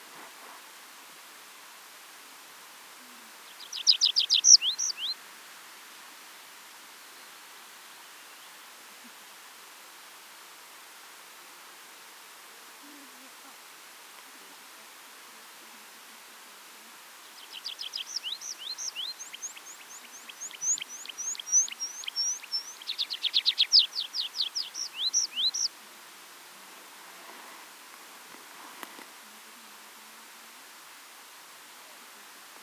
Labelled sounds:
Tree Pipit (Anthus trivialis)